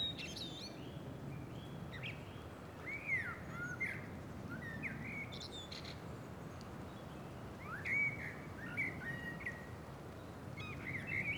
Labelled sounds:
Common Blackbird (Turdus merula)
- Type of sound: song